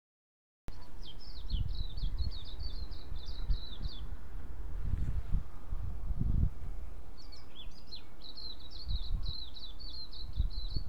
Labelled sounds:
Silvereye (Zosterops lateralis)
- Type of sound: song
- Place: Wellington, Wellington City, Wellington, New Zealand
- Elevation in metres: 60
- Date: 2015-12-14 08:00